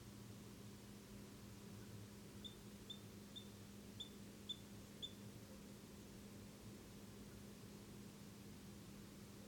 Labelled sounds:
Little Grebe (Tachybaptus ruficollis)
- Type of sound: call, nocturnal flight call
- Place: Great Britain (near Elvington), York, England, United Kingdom
- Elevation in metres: 10
- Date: 2021-06-24 23:30
- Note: pip pip nocturnal flight call of little grebe